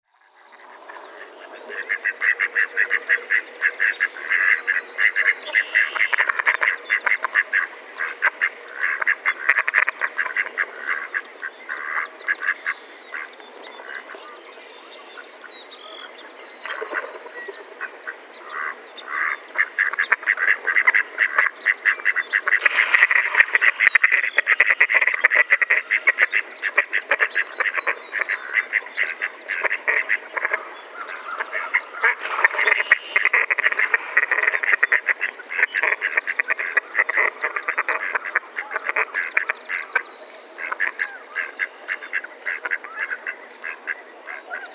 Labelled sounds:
Mallard (Anas platyrhynchos)
- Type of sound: alarm call, call
- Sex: female, male
- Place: Réserve nationale de faune du cap Tourmente, La Côte-de-Beaupré, Québec, Canada
- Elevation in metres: 0
- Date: 2013-04-27 07:57
- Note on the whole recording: Two couples showing aggressive behavior in the first part, then the first couple resumes calling when the second couple goes away